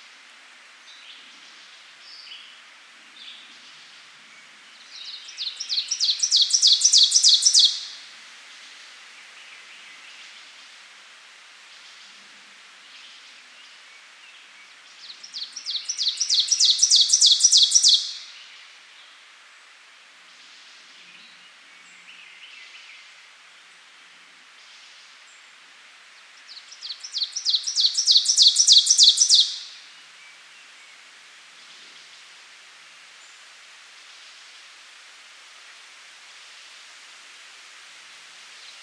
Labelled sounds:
Ovenbird (Seiurus aurocapilla)
- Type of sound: song